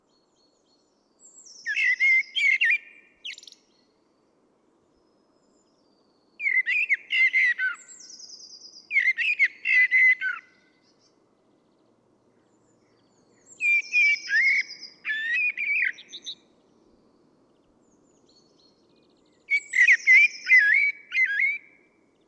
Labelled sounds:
Common Blackbird (Turdus merula)
- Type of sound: song
- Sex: male
- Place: Baggböle, Umeå, Västerbottens län, Sweden
- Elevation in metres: 10
- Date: 2018-04-08 07:00